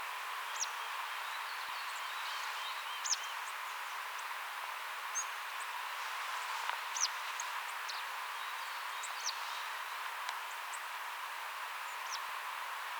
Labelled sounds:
Citrine Wagtail (Motacilla citreola)
- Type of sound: call
- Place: Baikal Ringing Station, Tankhoy, Irkutsk, Russian Federation
- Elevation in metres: 440
- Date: 2018-05-29 06:59